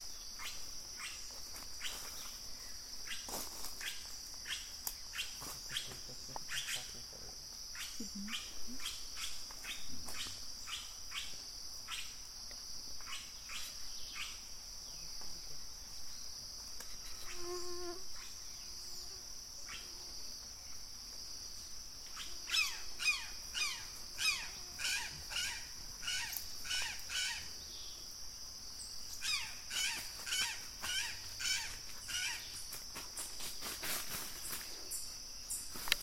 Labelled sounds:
Azure Jay (Cyanocorax caeruleus)
- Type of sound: call, song
- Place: Cananéia, São Paulo, Brazil
- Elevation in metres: 50
- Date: 2018-09-08 08:21